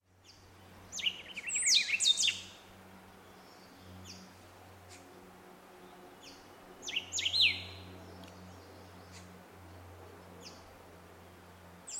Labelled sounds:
Rusty Sparrow (Aimophila rufescens)
- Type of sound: song
- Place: Antigua Guatemala - road above Cerro de la Cruz, Guatemala
- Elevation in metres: 1700
- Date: 2018-07-18 06:30